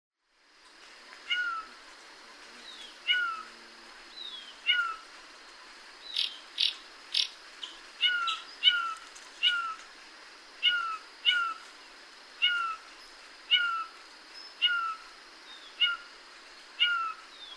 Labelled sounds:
Red-throated Alethe (Chamaetylas poliophrys)
- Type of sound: song
- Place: Buhoma, Bwindi Impenetrable Forest, Uganda
- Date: 2022-06-25 10:00